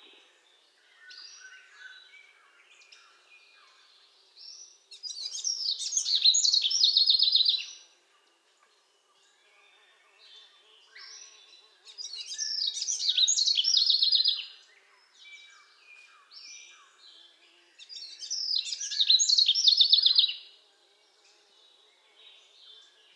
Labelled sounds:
House Wren (Troglodytes aedon)
- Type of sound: song